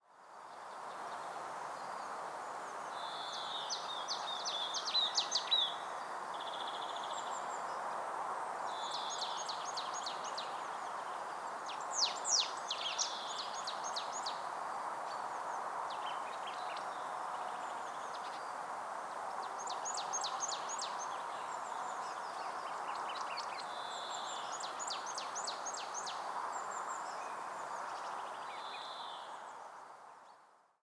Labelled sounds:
Marsh Tit (Poecile palustris)
- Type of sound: call, song
- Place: Rheindelta - Rheinholz, Gaißau, Vorarlberg, Austria
- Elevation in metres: 420
- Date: 2022-02-18 12:40